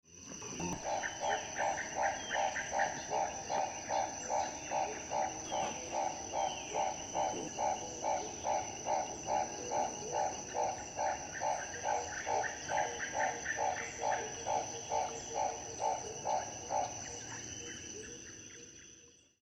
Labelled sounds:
Yellow-billed Turaco (Tauraco macrorhynchus)
- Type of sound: song
- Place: Kakum NP, Ghana
- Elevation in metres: 140
- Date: 2017-11-04 07:12